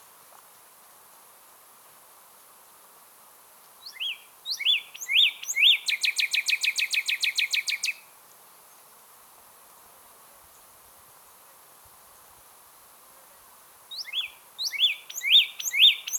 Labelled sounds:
Northern Cardinal (Cardinalis cardinalis)
- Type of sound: song